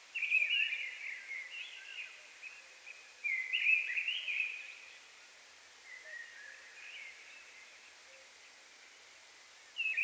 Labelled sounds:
Mistle Thrush (Turdus viscivorus)
- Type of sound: song